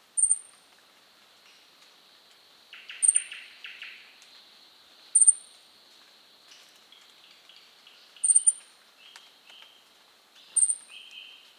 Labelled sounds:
Bornean Stubtail (Urosphena whiteheadi)
- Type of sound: song